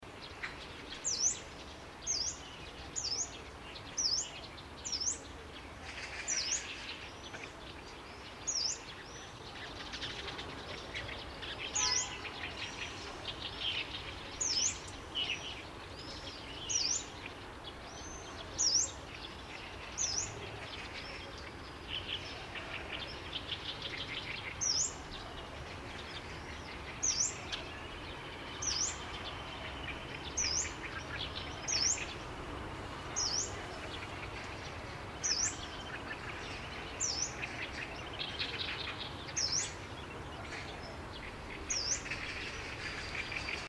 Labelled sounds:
Yellow-browed Warbler (Phylloscopus inornatus)
- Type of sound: call
- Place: Beijing, Yuanmingyuan Park, China
- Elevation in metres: 50
- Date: 2022-05-10 06:30